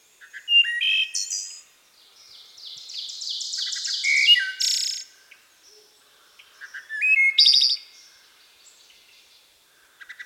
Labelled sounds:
Wood Thrush (Hylocichla mustelina)
- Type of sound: song